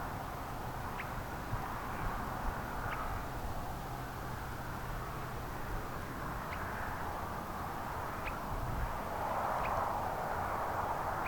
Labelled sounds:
Swainson's Thrush (Catharus ustulatus)